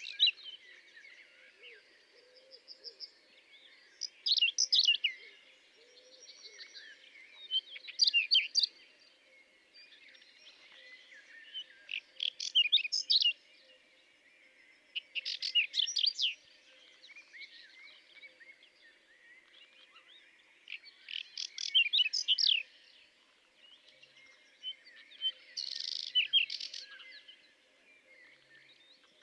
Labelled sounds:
Northern Wheatear (Oenanthe oenanthe)
- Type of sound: song